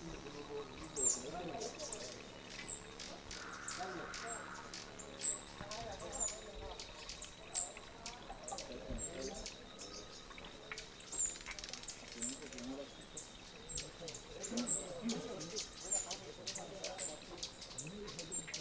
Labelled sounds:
Sierra Nevada Brushfinch (Arremon basilicus)
- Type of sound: song